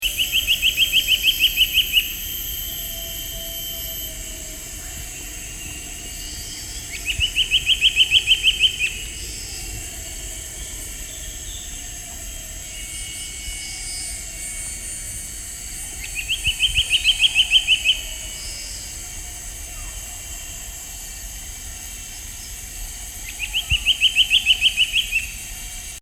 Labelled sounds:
Large Woodshrike (Tephrodornis virgatus)
- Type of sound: song
- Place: Johor, Panti Forest Reserve, Bunker Trail, cKm5, Malaysia
- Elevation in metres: 50
- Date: 2017-04-16 09:00
- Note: One individual bird was calling from mid storey